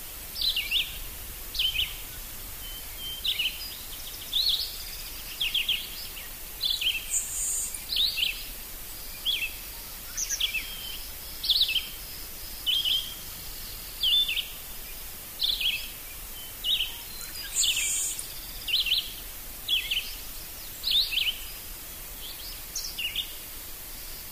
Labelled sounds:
Red-eyed Vireo (Vireo olivaceus)
- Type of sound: song